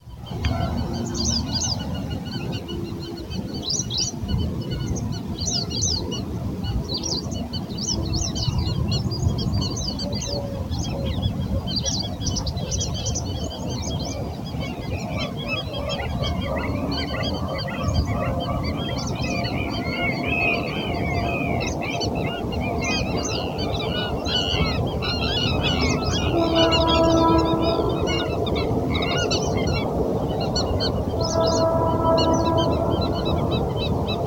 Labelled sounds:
River Lapwing (Vanellus duvaucelii)
- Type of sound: alarm call, call
- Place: Chauma Farah, Mathura, Uttar Pradesh, India
- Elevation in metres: 170
- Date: 2021-10-22 08:00